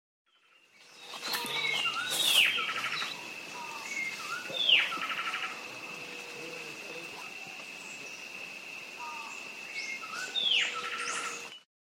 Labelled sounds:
Black-throated Wren (Pheugopedius atrogularis)
- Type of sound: song
- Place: Las Marias, Gracias a Dios Department, Honduras
- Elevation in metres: 150
- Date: 2021-04-21 10:00